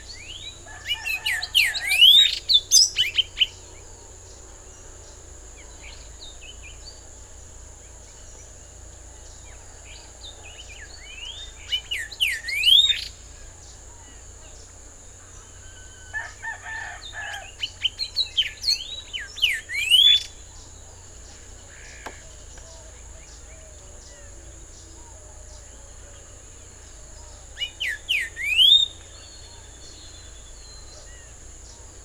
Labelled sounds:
Cinnamon-bellied Saltator (Saltator grandis)
- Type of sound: song
- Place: Mapastepec, Chiapas, Mexico
- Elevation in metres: 20
- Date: 2018-12-20 11:30